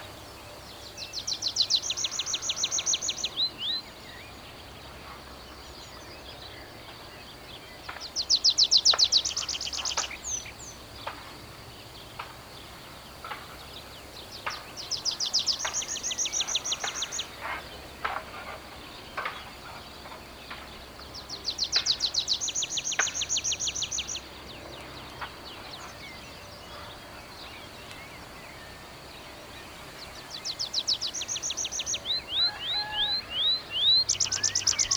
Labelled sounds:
Tree Pipit (Anthus trivialis)
- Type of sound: song